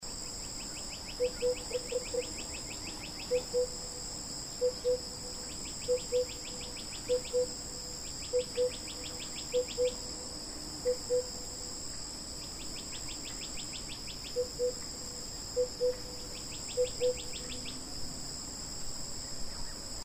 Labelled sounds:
Oriental Cuckoo (Cuculus optatus)
- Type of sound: song
- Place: Daduhua, Ruisui Township, Hualien County, Taiwan
- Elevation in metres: 170
- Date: 2012-03-29 17:57